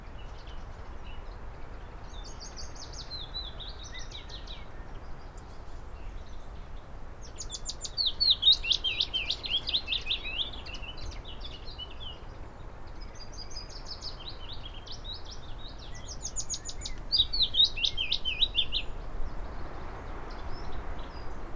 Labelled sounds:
Willow Warbler (Phylloscopus trochilus)
- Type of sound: song
- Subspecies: trochilus
- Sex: male
- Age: adult
- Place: Ryedale District, (near West Lutton), North Yorkshire, England, United Kingdom
- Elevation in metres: 100
- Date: 2020-04-20 06:32
- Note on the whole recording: Willow warbler song ... xlr SASS to Zoom H5 ... not filtered ... background noise ... SASS wedged in tree crook ... taken from extended recording